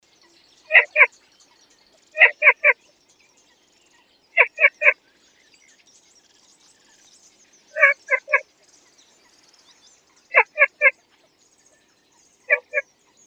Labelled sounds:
Southern Pochard (Netta erythrophthalma)
- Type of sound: song
- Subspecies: brunnea
- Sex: male
- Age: adult
- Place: Ekurhuleni (near Nigel), East Rand, Gauteng, South Africa
- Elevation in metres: 1600
- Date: 2001-01-12 06:00